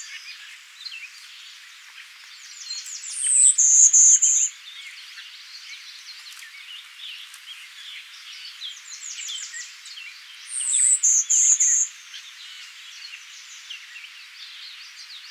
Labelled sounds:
Golden-winged Warbler (Vermivora chrysoptera)